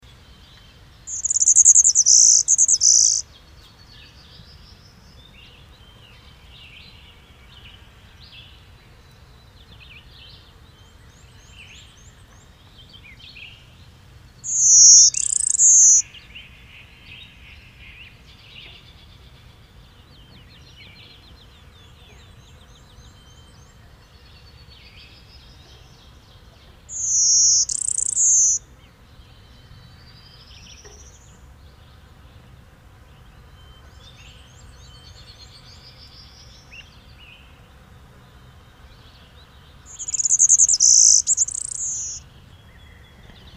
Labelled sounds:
Golden-winged Warbler (Vermivora chrysoptera)
- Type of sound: alternate song and song
- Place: Fayette Co., West Virginia, United States
- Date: 2010-05-06 10:40